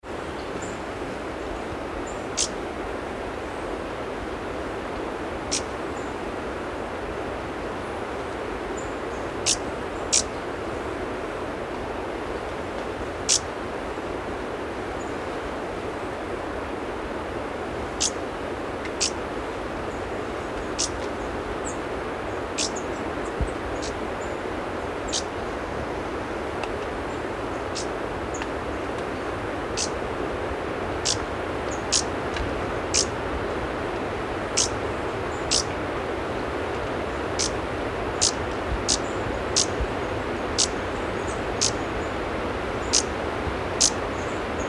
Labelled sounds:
Amethyst-throated Sunangel (Heliangelus amethysticollis)
- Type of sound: call
- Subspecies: laticlavius
- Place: Zamora-Chinchipe: Reserva Tapichalaca, near Q. Cristopher Parson, Ecuador
- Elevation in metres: 2000
- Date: 2004-02-09 07:35